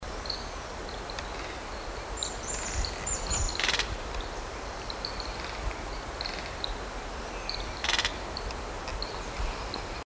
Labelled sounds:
Black-billed Mountain Toucan (Andigena nigrirostris)
- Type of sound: call
- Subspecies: spilorhynchus
- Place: Finca La Carbonera (canon del rio Toche), Tolima, Colombia
- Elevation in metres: 2800
- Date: 1998-06-10 07:21